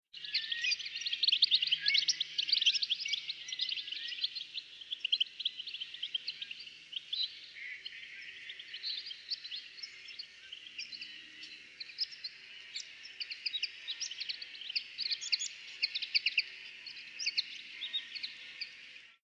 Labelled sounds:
European Goldfinch (Carduelis carduelis)
- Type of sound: call
- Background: Graspieper)
- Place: Achterhaven Zeebrugge, West-Vlaanderen, Belgium
- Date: 2007-09-30 10:25